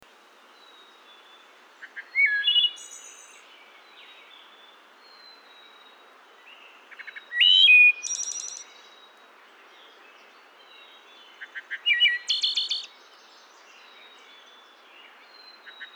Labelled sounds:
Wood Thrush (Hylocichla mustelina)
- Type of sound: song
- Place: Elsen's Hill, DuPage County, Illinois, United States
- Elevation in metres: 240
- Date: 2019-05-21 05:28